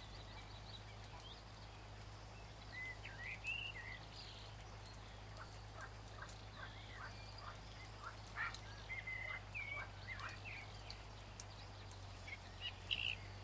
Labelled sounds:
Eurasian Reed Warbler (Acrocephalus scirpaceus)
- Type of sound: song